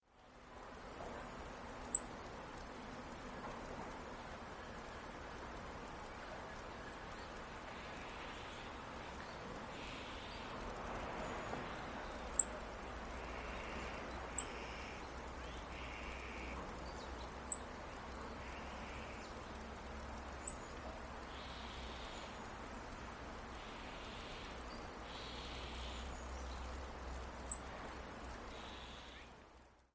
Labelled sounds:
Tristram's Bunting (Emberiza tristrami)
- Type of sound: call
- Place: West Daejeon, South Korea
- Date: 2011-10-21 08:36